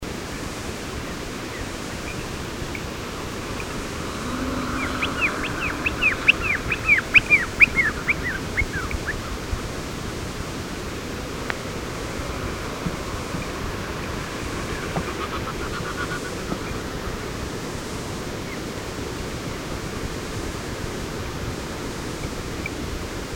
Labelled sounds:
Jameson's Snipe (Gallinago jamesoni)
- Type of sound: song
- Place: Tungurahua: 1 km SE Lag. del Tambo, Cordillera de los Llanganates, Ecuador
- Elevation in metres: 3700
- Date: 1992-05-01 18:43